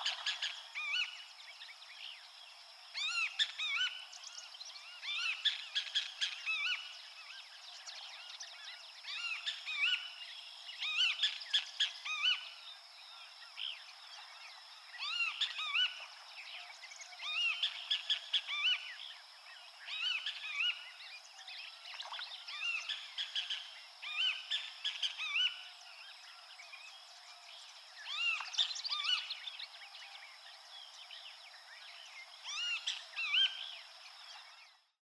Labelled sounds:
Great Kiskadee (Pitangus sulphuratus)
- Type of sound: dawn song